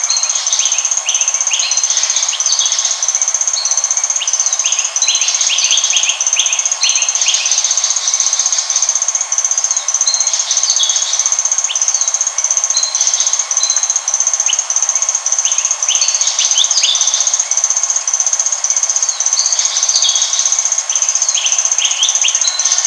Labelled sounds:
Black-headed Apalis (Apalis melanocephala)
- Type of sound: call
- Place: Ukami Forest, Udzungwa Mts, Iringa Region, Tanzania
- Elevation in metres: 1320
- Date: 2003-02-04
- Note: Poor recording. Same feeeding party - could be same male calling in a feeding party - so there are a number of individuals. It is a rhythmic 'di-dik - di-dik - di-dik' or 'wid-it - - wid-it' one should listen for